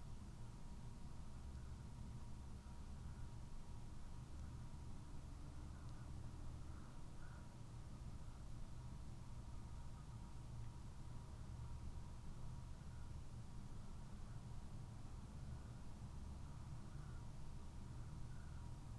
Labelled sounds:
Tawny Owl (Strix aluco)
- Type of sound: call